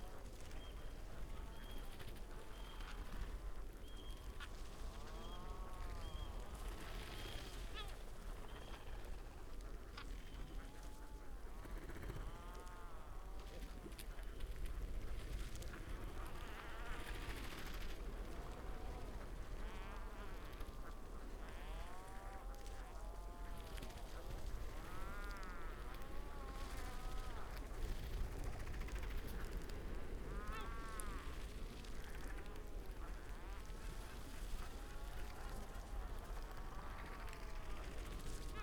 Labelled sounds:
Atlantic Puffin (Fratercula arctica)
- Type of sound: call